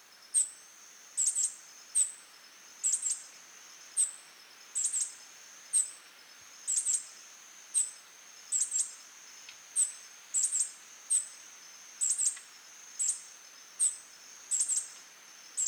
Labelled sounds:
Great-billed Hermit (Phaethornis malaris)
- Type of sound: song